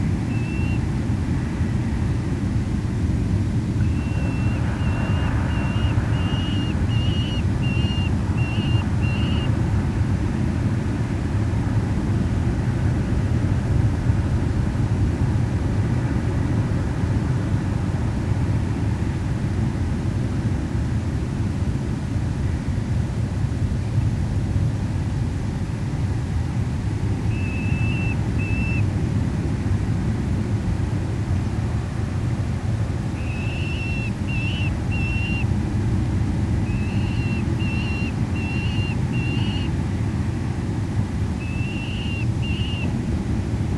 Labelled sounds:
Peregrine Falcon (Falco peregrinus)
- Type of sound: flight call